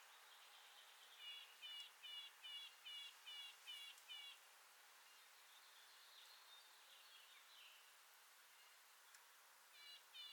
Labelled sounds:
Red-breasted Nuthatch (Sitta canadensis)